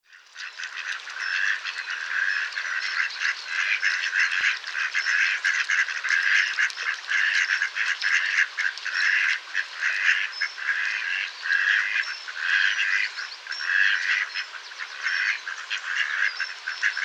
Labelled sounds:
Mallard (Anas platyrhynchos)
- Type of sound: song
- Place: Lochcarron, United Kingdom
- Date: 2007-07-06